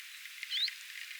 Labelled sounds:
Common Rosefinch (Carpodacus erythrinus)
- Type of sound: call
- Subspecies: grebnitskii
- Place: Baikal Ringing Station, Tankhoy, Irkutsk, Russian Federation
- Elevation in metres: 440
- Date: 2018-05-24 05:51